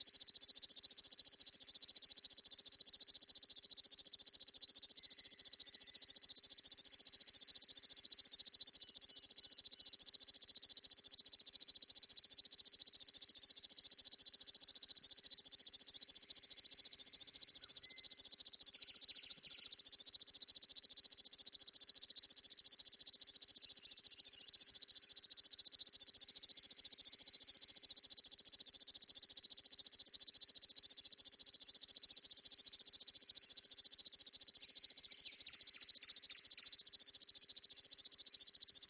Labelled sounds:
River Warbler (Locustella fluviatilis)
- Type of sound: song